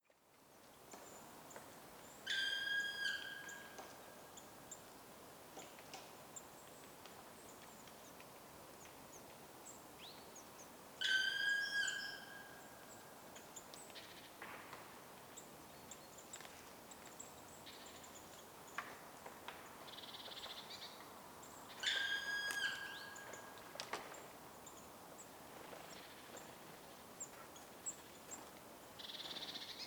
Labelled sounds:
Black Woodpecker (Dryocopus martius)
- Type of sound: call, flight call
- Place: ROD Browarnik (near Tychy), Tychy, śląskie, Poland
- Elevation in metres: 260
- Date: 2021-01-01 15:40